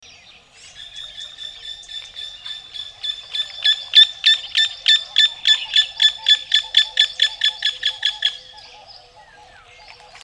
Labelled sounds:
Nubian Woodpecker (Campethera nubica)
- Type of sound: call
- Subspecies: nubica
- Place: Gambela, Dembidolo Road, Ethiopia
- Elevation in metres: 550
- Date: 2014-12-17 08:20
- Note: calls from one of a pair perched at mid-height in tall but open and disturbed dry forest. First half of the cut is off-focus